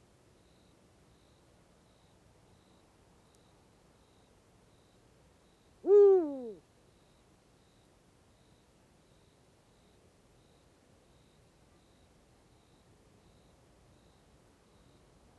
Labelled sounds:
Eurasian Eagle-Owl (Bubo bubo)
- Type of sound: song